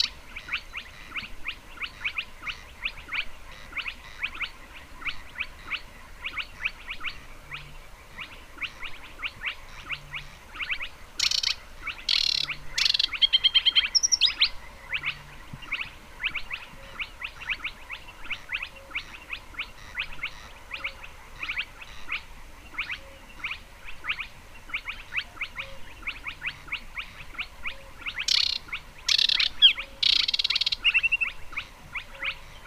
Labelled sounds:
Aquatic Warbler (Acrocephalus paludicola)
- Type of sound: night song